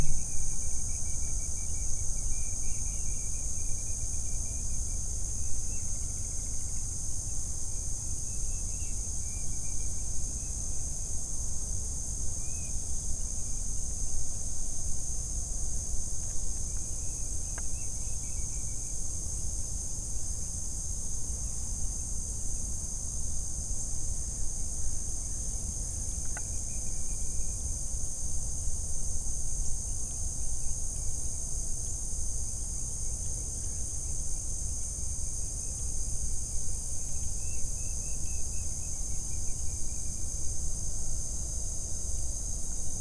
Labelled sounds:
Alder Flycatcher (Empidonax alnorum)
- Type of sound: call
- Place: 1 (near Elm Grove), Bossier Parish, Louisiana, United States
- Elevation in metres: 40
- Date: 2013-08-09 07:58
- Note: Same- after XC215902. Two of 3 calling